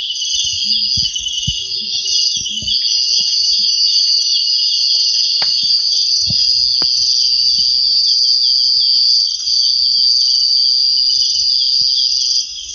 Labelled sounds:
Rufous Fishing Owl (Scotopelia ussheri)
- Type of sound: call